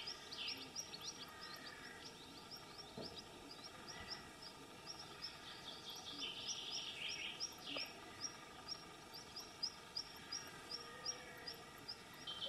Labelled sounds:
Common Chaffinch (Fringilla coelebs)
- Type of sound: song